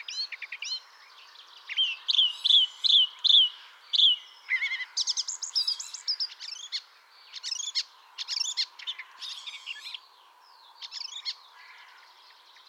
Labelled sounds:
Song Thrush (Turdus philomelos)